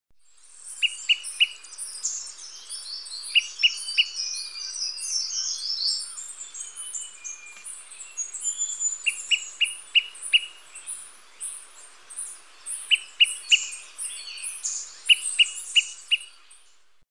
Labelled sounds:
Smoke-colored Pewee (Contopus fumigatus)
- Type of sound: call
- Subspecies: zarumae
- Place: Pichincha: Tandayapa ridge 3 km SSW Tandayapa, Ecuador
- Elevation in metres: 2300